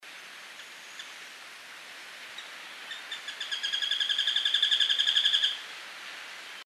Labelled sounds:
Red-stained Woodpecker (Veniliornis affinis)
- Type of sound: song
- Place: Estação Ecológica de Murici, Murici, Alagoas, Brazil
- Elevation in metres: 580
- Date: 2007-12-10 7:05
- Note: DCB 599-9